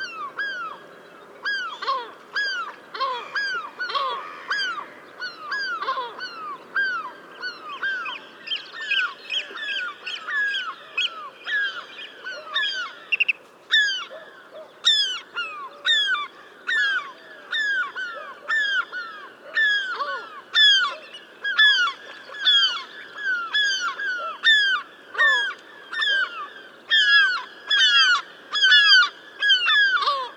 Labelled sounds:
European Herring Gull (Larus argentatus)
- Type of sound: call